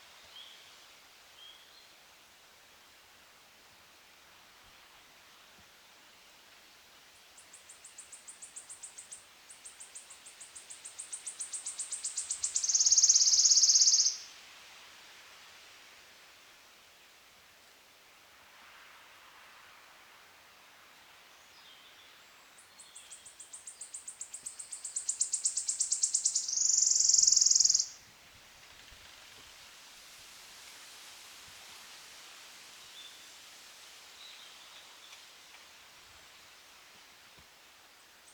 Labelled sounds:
Wood Warbler (Phylloscopus sibilatrix)
- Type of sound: song